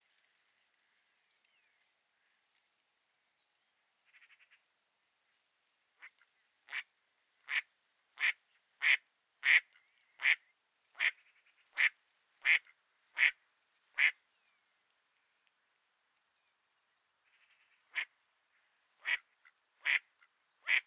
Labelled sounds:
Mallard (Anas platyrhynchos)
- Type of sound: call
- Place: Bernissart, Hainaut, Région wallonne, Belgium
- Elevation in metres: 20
- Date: 2018-10-05 11:00